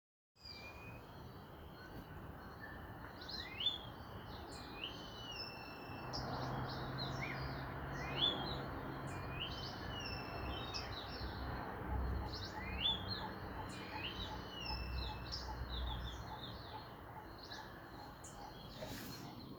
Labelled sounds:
Green Twinspot (Mandingoa nitidula)
- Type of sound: song
- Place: Durban Metro (near Kloof), Durban Metro, KwaZulu-Natal, South Africa
- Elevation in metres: 550
- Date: 2020-11-25 07:30
- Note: Whistling sound of a green twinspot. Not as commonly heard as their usual high-pitched "tsweeep" sounds. The bird was in a dense foliage tree very close to me. Unfortunately there is little chance of recording this without other sounds in the background (recorded in suburb). The twinspots have been in this tree for several months, but only at this time (November) did they start singing this whistling song. Seems to be always only one bird whistling, although there are probably up to 8 twinspots (have seen them feeding). It's a very delicate sound. I was holding my phone (recording) up close to the tree (from a top window) and yet it is still quite soft. Best listened to with sound high, or with phone speakers at your ear - such a precious delicate sound